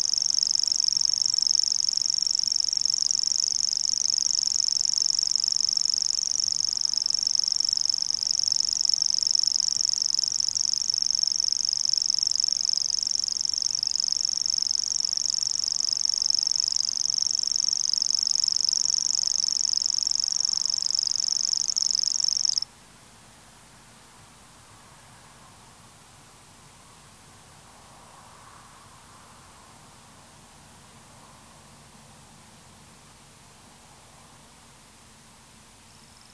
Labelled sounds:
Common Grasshopper Warbler (Locustella naevia)
- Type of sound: song